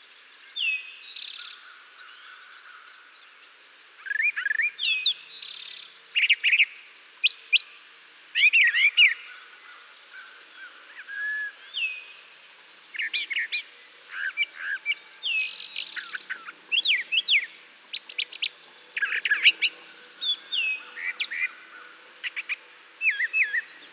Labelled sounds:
Brown Thrasher (Toxostoma rufum)
- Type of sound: song